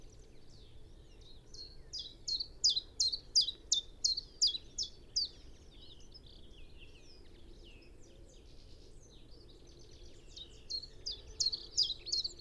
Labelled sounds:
Common Chiffchaff (Phylloscopus collybita)
- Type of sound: song
- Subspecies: collybita
- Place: Ryedale District, (near West Lutton), North Yorkshire, England, United Kingdom
- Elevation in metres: 100
- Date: 2019-04-16 06:25